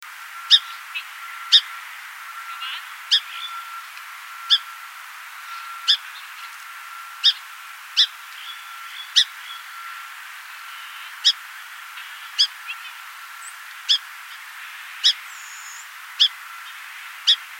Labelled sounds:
Song Sparrow (Melospiza melodia)
- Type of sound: song
- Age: adult
- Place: Willamette Bluff, North Portland, Multnomah County, Oregon, United States
- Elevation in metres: 50
- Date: 2019-01-21 10:54